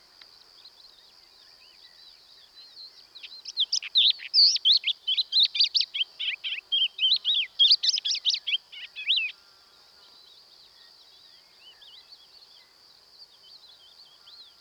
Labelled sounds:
Thekla's Lark (Galerida theklae)
- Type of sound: song
- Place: Monegros (near Valfarta), Huesca, Aragón, Spain
- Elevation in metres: 380
- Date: 2022-05-18 20:30